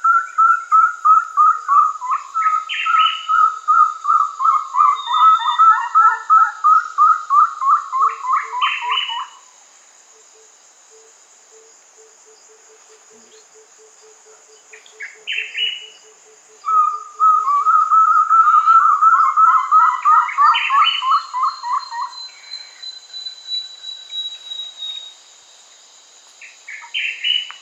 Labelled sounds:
Red-billed Dwarf Hornbill (Lophoceros camurus)
- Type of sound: song